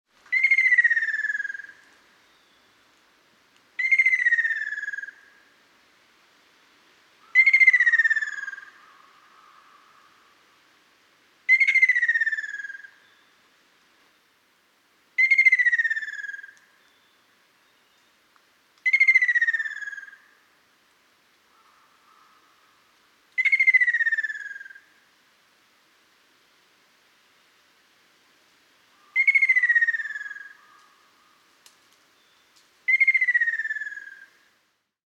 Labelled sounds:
Ruddy Kingfisher (Halcyon coromanda)
- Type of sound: song
- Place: Mi-ike, Miyazaki Prefecture, Japan
- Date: 2015-05-23 14:00